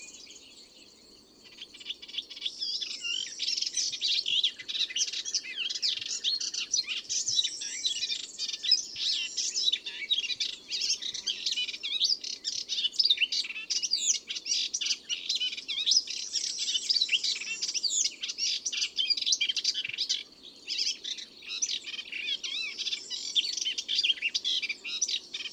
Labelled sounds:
Melodious Warbler (Hippolais polyglotta)
- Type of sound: song
- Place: Arrondissement de Prades (near Arboussols), Pyrénées-Orientales, Occitanie, Marcevol, France
- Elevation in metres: 600
- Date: 2022-05-09 07:54